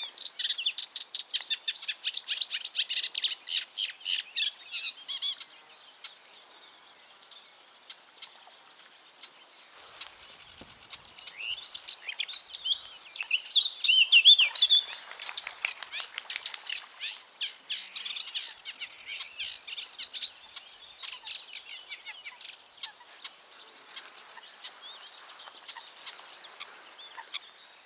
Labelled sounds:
Sedge Warbler (Acrocephalus schoenobaenus)
- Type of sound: call